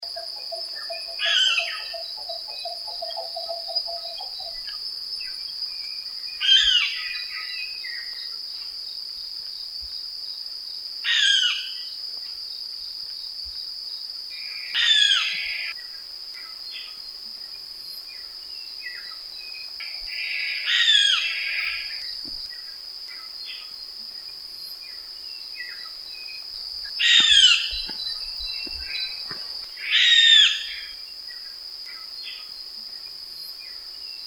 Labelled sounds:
Eastern Barn Owl (Tyto javanica)
- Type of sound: call
- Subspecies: sumbaensis
- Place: Sumba - forest patch km 51, Indonesia
- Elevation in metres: 650
- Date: 2015-06-15 04:30